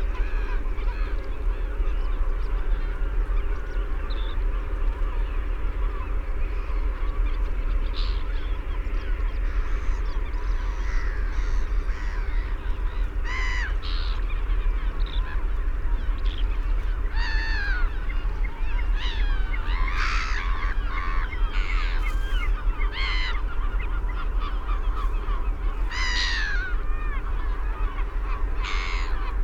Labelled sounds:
Black-headed Gull (Chroicocephalus ridibundus)
- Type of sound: call